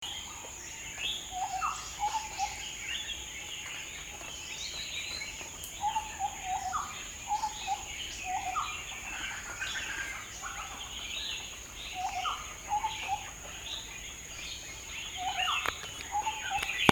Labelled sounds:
Large Scimitar Babbler (Erythrogenys hypoleucos)
- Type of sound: song
- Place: Bazarghat F.V., Karimganj, Assam, India
- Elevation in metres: 50
- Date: 2014-11-09 08:30
- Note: Unknown bird heard along with a number of other birds. Identified by Marc Anderson